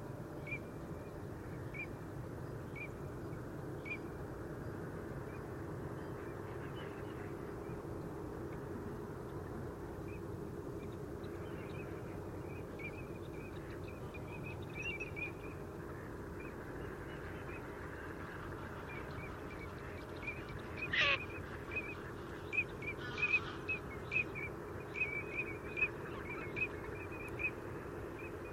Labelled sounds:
Eurasian Teal (Anas crecca)
- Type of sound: call